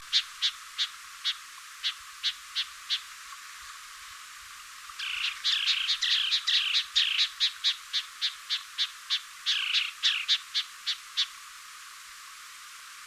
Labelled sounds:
Grass Wren (Cistothorus platensis)